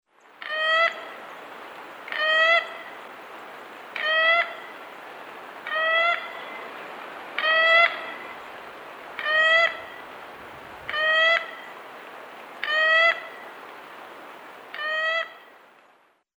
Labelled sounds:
Black-billed Mountain Toucan (Andigena nigrirostris)
- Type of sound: song
- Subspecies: spilorhynchus
- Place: Napo: upper Cordillera de los Huacamayos, Ecuador
- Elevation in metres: 2250